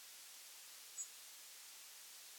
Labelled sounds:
European Robin (Erithacus rubecula)
- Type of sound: nocturnal flight call
- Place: Nyköping Municipality, Södermanlands län, Sweden
- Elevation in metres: 30
- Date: 2023-04-09 03:51